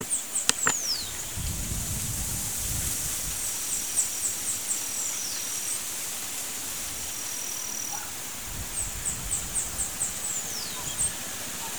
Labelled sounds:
Bananaquit (Coereba flaveola)
- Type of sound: song
- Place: Fortaleza, Fortaleza, Ceará, Brazil
- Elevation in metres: 20
- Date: 2012-01-24 10:10